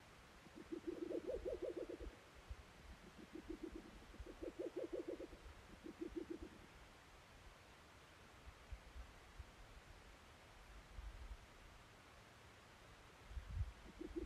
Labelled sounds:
Tawny-browed Owl (Pulsatrix koeniswaldiana)
- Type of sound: duet, song
- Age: adult
- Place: Rio dos Cedros, Santa Catarina, Brazil
- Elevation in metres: 700
- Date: 2023-07-29 21:30
- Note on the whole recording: Dois indivíduos estavam vocalizando em uma arvore no topo de um afloramento rochoso na beira da estrada